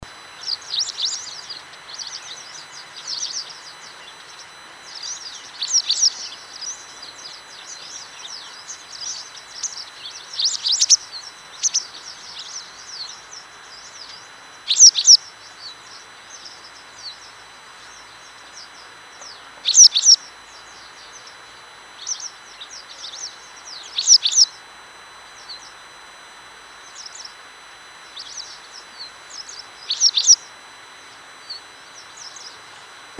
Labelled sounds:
White Wagtail (Motacilla alba)
- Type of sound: call, song
- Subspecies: alboides
- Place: Thimphu Sewage Ponds, Thimphu, Bhutan
- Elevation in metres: 2300
- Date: 2019-11-03 11:43
- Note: A single bird on the grass again. Different individual from the one in XC516326